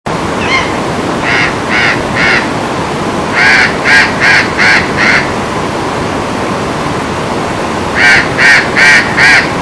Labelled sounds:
Burrowing Parrot (Cyanoliseus patagonus)
- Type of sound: song
- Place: Reserva Nacional Altos de Lircay, VII Region., Chile
- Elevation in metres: 400
- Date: 2003-02-03 00:02